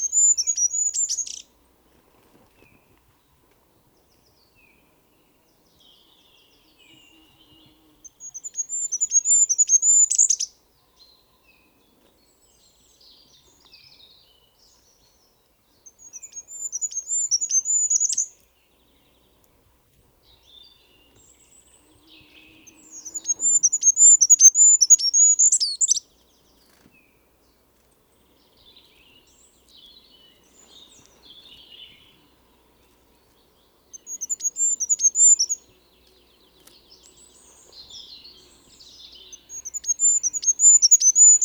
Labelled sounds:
Goldcrest (Regulus regulus)
- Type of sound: song